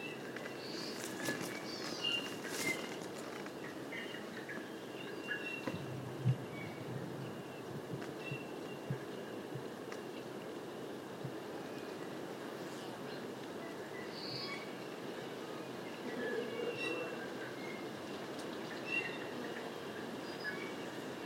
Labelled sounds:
Hawaii Amakihi (Chlorodrepanis virens)
- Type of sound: call